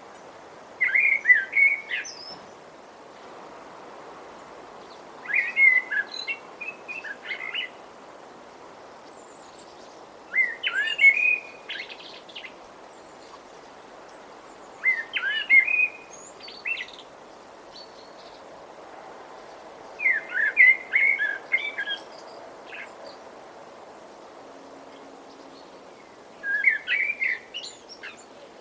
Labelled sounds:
Common Blackbird (Turdus merula)
- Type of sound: song